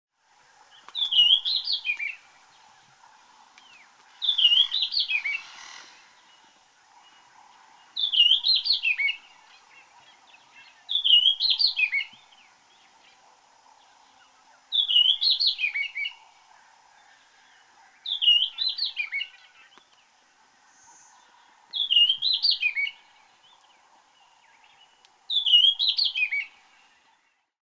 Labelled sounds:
White-browed Scrub Robin (Cercotrichas leucophrys)
- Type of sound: song
- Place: Omaruru area west, Namibia
- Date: 2016-11-11 6:00